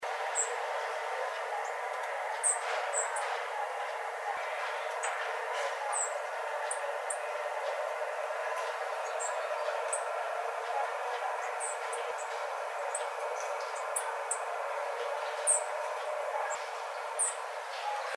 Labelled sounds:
Parodi's Hemispingus (Kleinothraupis parodii)
- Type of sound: song
- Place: Abra Malaga, Cusco dept., Peru
- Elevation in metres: 2800
- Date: 2011-11-02 07:05